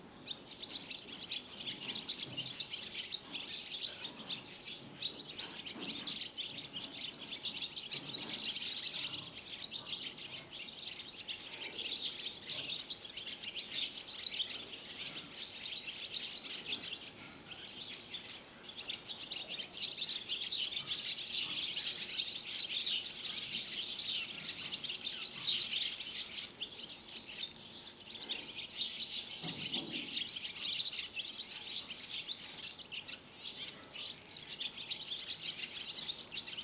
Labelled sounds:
Barn Swallow (Hirundo rustica)
- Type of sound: call, song
- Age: adult, juvenile
- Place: Gmina Krzemieniewo (near Bojanice), Powiat leszczyński, Wielkopolskie, Poland
- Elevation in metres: 100
- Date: 2022-08-15 11:47
- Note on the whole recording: Small old orchard in a small village adjacent to small cow and pig farm. Flock of adults and 1st year juveniles calling from electric wire. Pig farm noise. No edit